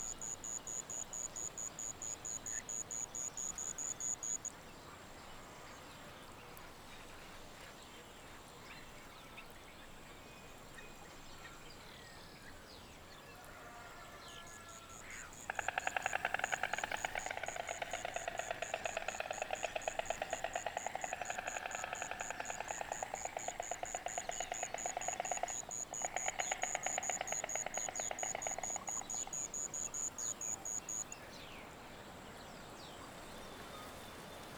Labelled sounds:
Reed Cricket (Natula averni)
- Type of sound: calling song